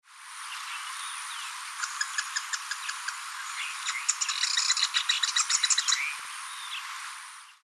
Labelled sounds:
Buff-bellied Warbler (Phyllolais pulchella)
- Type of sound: song
- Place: Chania River below Thika, Kenya
- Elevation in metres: 1400
- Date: 2015-10-24 13:50